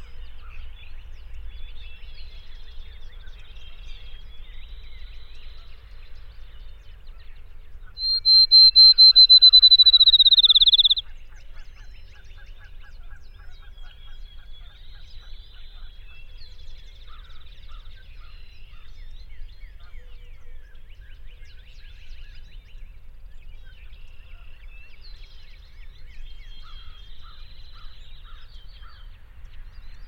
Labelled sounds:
Field Sparrow (Spizella pusilla)
- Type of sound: song